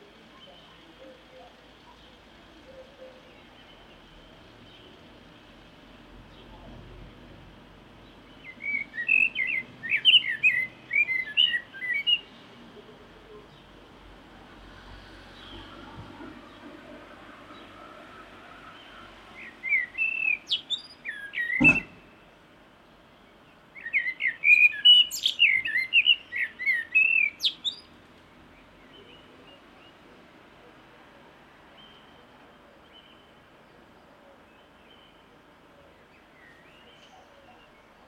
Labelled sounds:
Common Blackbird (Turdus merula)
- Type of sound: song